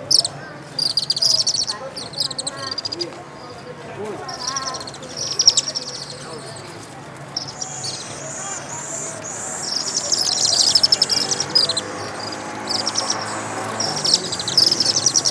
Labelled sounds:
African Palm Swift (Cypsiurus parvus)
- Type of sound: flight call